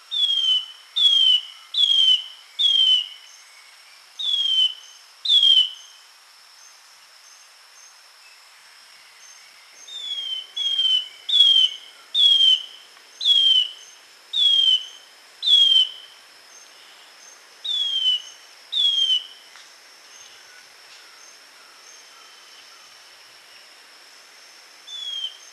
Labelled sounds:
Alagoas Antwren (Myrmotherula snowi)